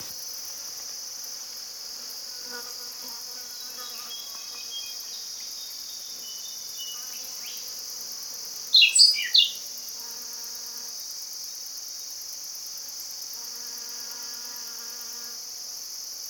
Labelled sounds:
Orange-billed Nightingale-Thrush (Catharus aurantiirostris)
- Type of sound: song
- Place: Banderilla, Banderilla, Veracruz, Mexico
- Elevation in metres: 1600
- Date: 2021-08-01 09:27
- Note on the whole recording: Bird singing from a bush in forest edge